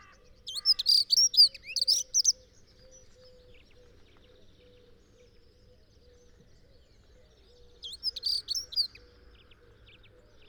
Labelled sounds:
Dunnock (Prunella modularis)
- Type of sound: song